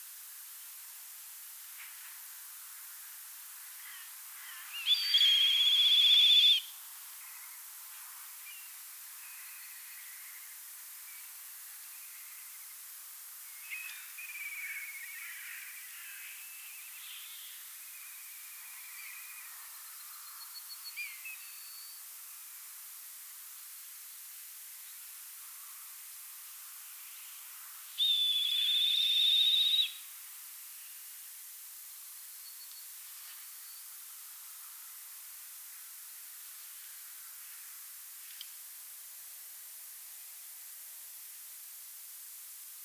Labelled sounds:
Black Kite (Milvus migrans)